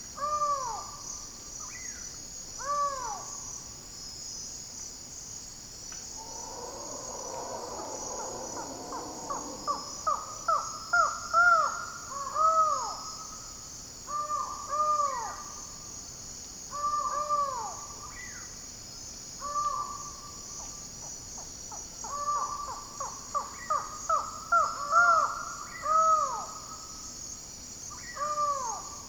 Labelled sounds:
Collared Forest Falcon (Micrastur semitorquatus)
- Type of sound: duet